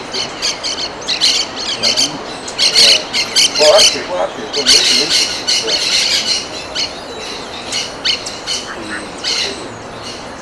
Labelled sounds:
Orange-chinned Parakeet (Brotogeris jugularis)
- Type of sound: flight call
- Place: near La Minca below RNA El Dorado, Sierra de Santa Marta, Magdalena, Colombia
- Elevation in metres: 800
- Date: 2016-04-03 07:00